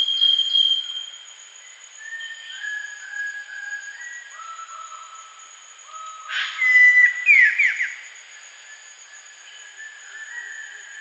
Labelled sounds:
Hook-billed Kingfisher (Melidora macrorrhina)
- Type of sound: song